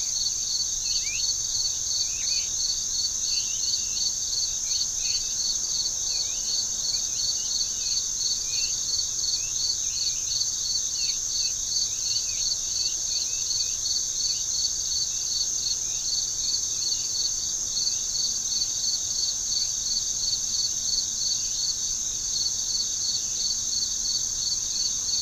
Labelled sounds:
Veery (Catharus fuscescens)
- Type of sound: nocturnal flight call